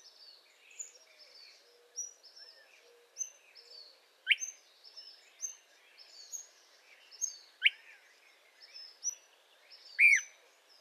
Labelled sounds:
Brown-crested Flycatcher (Myiarchus tyrannulus)